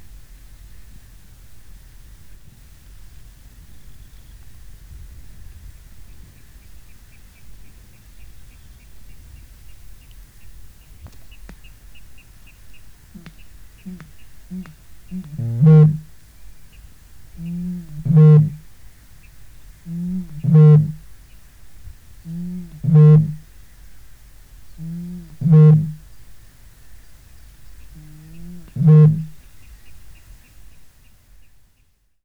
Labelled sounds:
Eurasian Bittern (Botaurus stellaris)
- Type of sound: song